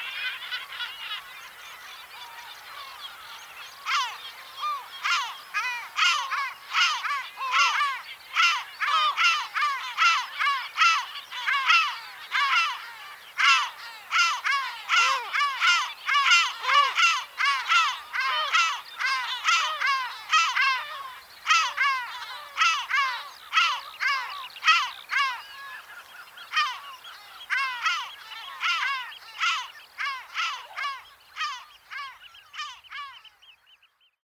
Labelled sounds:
Lesser Black-backed Gull (Larus fuscus)